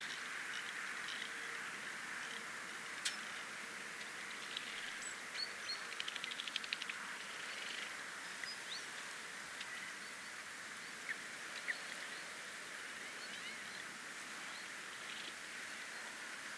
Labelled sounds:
Smew (Mergellus albellus)
- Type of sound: song
- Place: Den Oever, Wieringen, North Holland, Netherlands
- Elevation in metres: 0
- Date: 2013-02-12 16:30
- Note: Displaying males